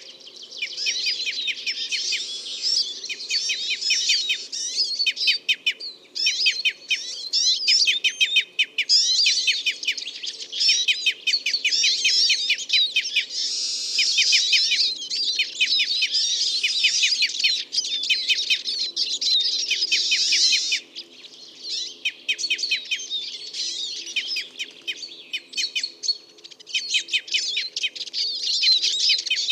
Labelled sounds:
Red Crossbill (Loxia curvirostra)